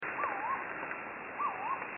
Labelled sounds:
Purple-throated Fruitcrow (Querula purpurata)
- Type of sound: song
- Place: Ome Ecological Station, Purite River, Amazonas dep. 70 Km N of Leticia, Colombia
- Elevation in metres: 110
- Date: 2009-08-04 08:00
- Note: In floodplain forest